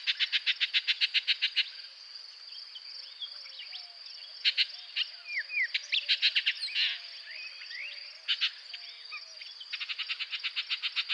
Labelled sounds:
Bullock's Oriole (Icterus bullockii)